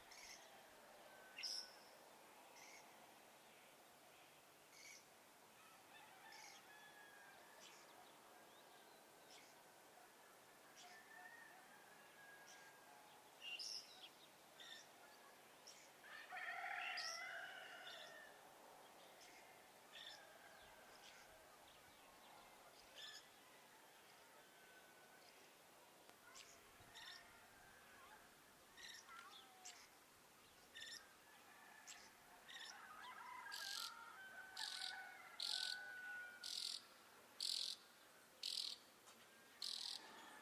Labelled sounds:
Great Grey Shrike (Lanius excubitor)
- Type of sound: call